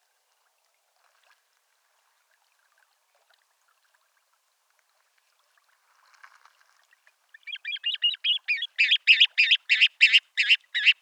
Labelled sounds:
Western Grebe (Aechmophorus occidentalis)